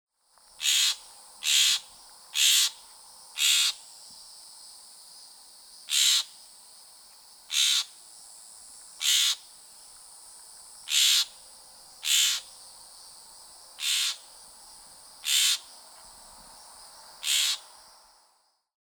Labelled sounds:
Florida Scrub Jay (Aphelocoma coerulescens)
- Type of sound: call
- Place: Ocala National Forest, Fort McCoy, Florida, United States
- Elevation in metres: 30
- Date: 2022-06-15 13:15